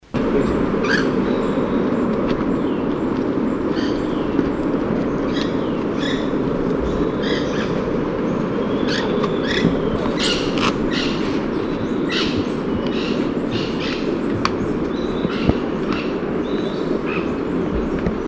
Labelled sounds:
White-breasted Parakeet (Pyrrhura albipectus)
- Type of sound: flight call
- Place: Zamora-Chinchipe: Río Bombuscaro, Ecuador
- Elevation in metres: 1000
- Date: 1991-12-12 7:00